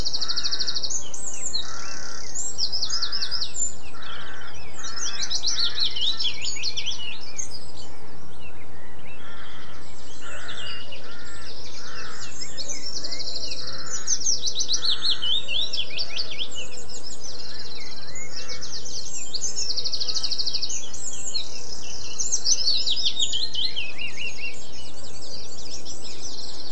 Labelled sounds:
Willow Warbler (Phylloscopus trochilus)
- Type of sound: song
- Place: Ireland (near Buttevant), Cork, County Cork, Ireland
- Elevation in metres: 90
- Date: 2021-04-02 14:00